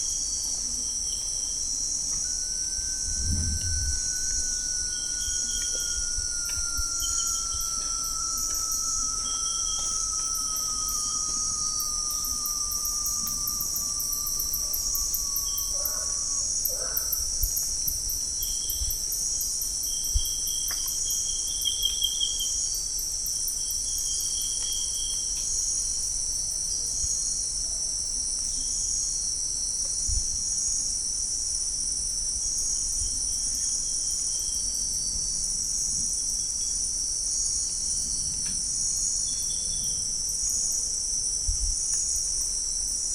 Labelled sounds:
White-winged Potoo (Nyctibius leucopterus)
- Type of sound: song
- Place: Novo Airão, Novo Airão, Amazonas, Brazil
- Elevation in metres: 30
- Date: 2016-05-14 19:00